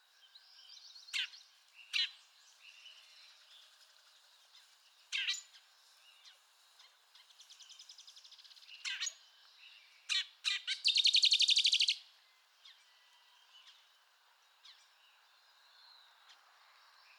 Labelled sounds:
White-throated Towhee (Melozone albicollis)
- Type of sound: song